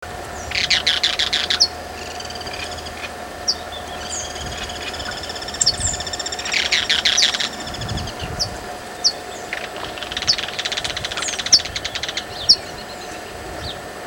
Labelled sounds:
Chotoy Spinetail (Schoeniophylax phryganophilus)
- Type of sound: call
- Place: Estância Santa Maria - Jaguarão, Rio Grande do Sul, Brazil
- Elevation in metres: 25
- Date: 2006-04-22 08:35